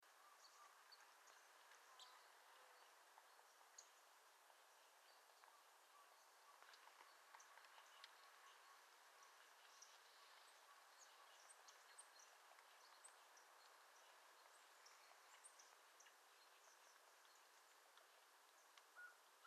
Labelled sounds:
Mountain Pygmy Owl (Glaucidium gnoma)
- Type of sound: call
- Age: adult
- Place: Crest Trail, Chiricahua Mountains, United States
- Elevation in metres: 2600
- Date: 2020-09-27 08:47
- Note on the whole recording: two pygmy-owls, the distant one first (bad), then a closer one, which I was originally pursuing, doing an excited response (good) after 0:18; interval shortened at 0:32 , after which the closer bird had flown over toward the distant bird, perhaps 50 m short of it, and both continued to vocalize to each other, with the closer bird again flying to very close to the other, with more exchange of excited and more regular song, both even tempo and off tempo; intervals shortened at 0:42, 1:11; periods of wind in the conifers; the birds were 15-20 m up in spruce, pines, and Douglas Fir and moved farther upslope; after several minutes of silence, a resumption at 7:04 of excited interactions by one, and occasional excited, higher-pitched single notes by the other, e.g., after 7:31 and 7:45; still much wind in the conifers